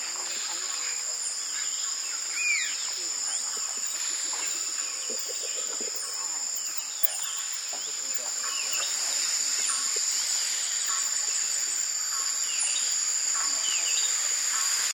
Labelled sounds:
Band-tailed Nighthawk (Nyctiprogne leucopyga)